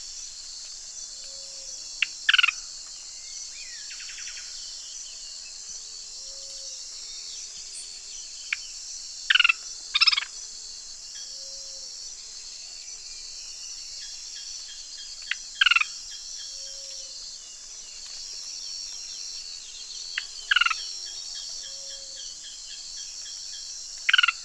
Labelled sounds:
Rusty-fronted Tody-Flycatcher (Poecilotriccus latirostris)
- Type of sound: song